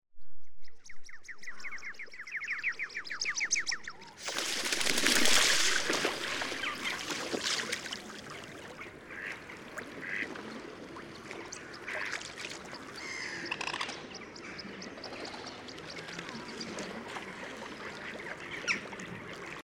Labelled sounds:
Common Shelduck (Tadorna tadorna)
- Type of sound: displaying
- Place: WWT Slimbridge, Gloucestershire, England, United Kingdom
- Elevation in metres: 10
- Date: 2019-02-09 15:00